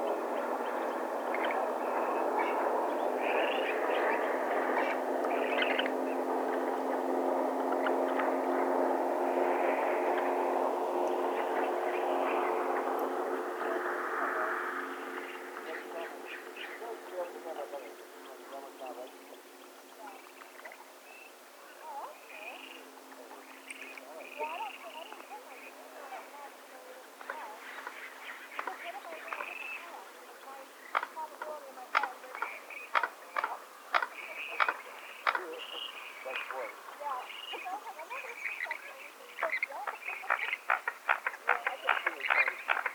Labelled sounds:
Western Grebe (Aechmophorus occidentalis)
- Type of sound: song